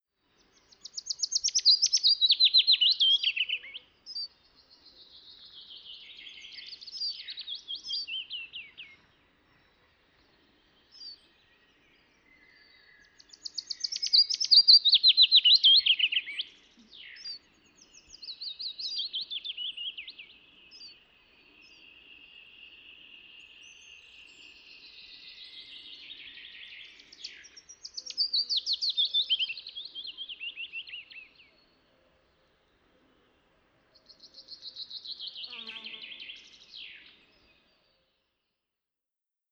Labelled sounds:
Willow Warbler (Phylloscopus trochilus)
- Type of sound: song
- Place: Sjulsmyran, Robertsfors Municipality, Västerbottens län, Sweden
- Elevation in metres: 70
- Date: 2021-05-30 07:00